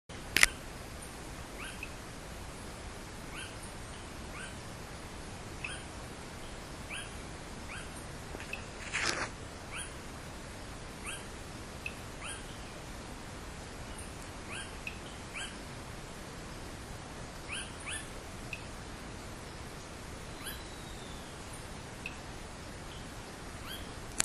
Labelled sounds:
Blackish Tapaculo (Scytalopus latrans)
- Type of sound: call
- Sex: male
- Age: adult
- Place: San Antonio Del Tequendama, Cundinamarca, Colombia
- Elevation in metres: 2500
- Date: 2020-11-21 17:00